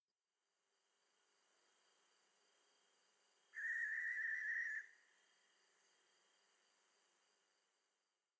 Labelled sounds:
Western Barn Owl (Tyto alba)
- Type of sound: call
- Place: Baix Camp (near Riudecols), Tarragona, Catalunya, Spain
- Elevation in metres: 320
- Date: 2020-08-16 01:30